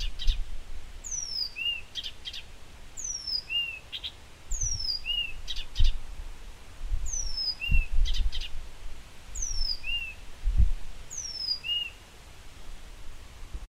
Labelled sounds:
Blyth's Reed Warbler (Acrocephalus dumetorum)
- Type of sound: song